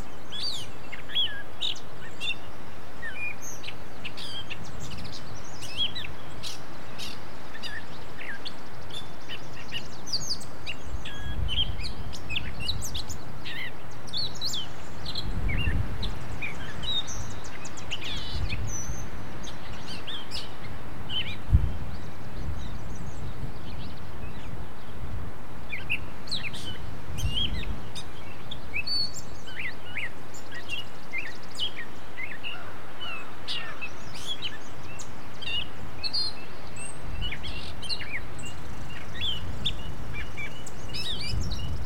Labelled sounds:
Grey Catbird (Dumetella carolinensis)
- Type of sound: song